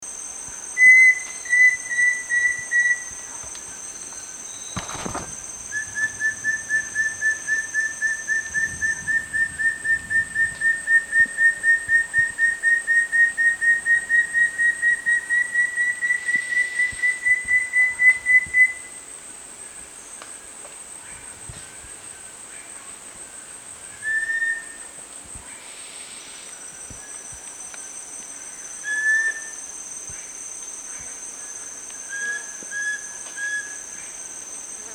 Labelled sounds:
Southern Nightingale-Wren (Microcerculus marginatus)
- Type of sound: song
- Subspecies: marginatus
- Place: Rio Chandless - Parque Estadual Chandless, Manoel Urbano - Acre, Brazil
- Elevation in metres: 180
- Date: 2019-05-07 07:00